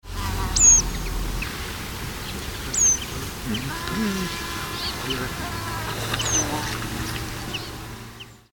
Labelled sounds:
Red-throated Pipit (Anthus cervinus)
- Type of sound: flight call
- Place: Horn, Nyköping Municipality, Södermanlands län, Sweden
- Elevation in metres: 10
- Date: 2021-09-14 12:24
- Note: Migrating over